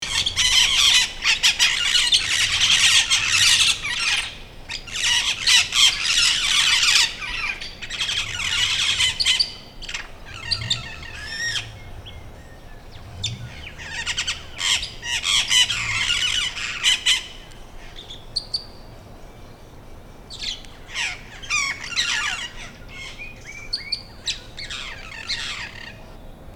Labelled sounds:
White-fronted Amazon (Amazona albifrons)
- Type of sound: call
- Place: Guanacaste, Costa Rica
- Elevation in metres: 10
- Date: 2014-07-29 06:00